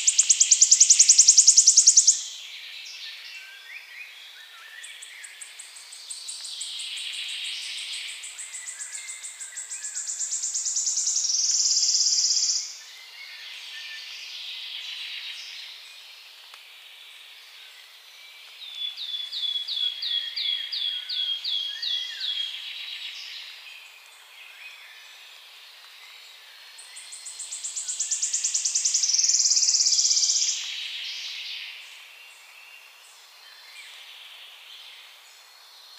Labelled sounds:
Wood Warbler (Phylloscopus sibilatrix)
- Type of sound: song